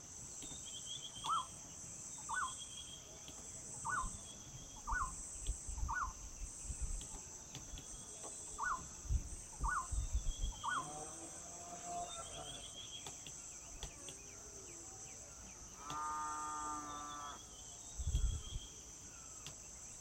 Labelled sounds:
Golden-throated Barbet (Psilopogon franklinii)
- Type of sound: call